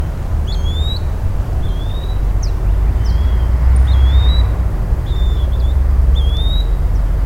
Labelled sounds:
Eastern Wood Pewee (Contopus virens)
- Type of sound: song
- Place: La Florida Parque, Colombia
- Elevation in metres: 2500
- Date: 2017-11-10 09:35